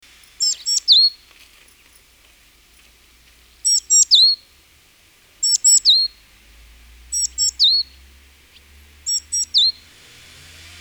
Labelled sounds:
Great Tit (Parus major)
- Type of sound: call, song
- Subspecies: major
- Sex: male
- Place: Krynica Morska (near Nowa Karczma), Nowy Dwór Gdański County, Pomeranian Voivodeship, Poland
- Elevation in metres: 10
- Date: 2013-09-10 10:01
- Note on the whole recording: Local dialect, same bird as: XC150231